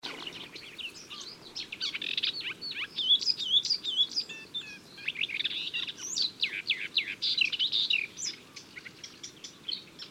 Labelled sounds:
Paddyfield Warbler (Acrocephalus agricola)
- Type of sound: song
- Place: Kunashaksky District, Chelyabinskaya oblast, Russian Federation
- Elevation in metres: 180
- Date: 2007-06-04 08:00
- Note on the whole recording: Two birds singing close to each other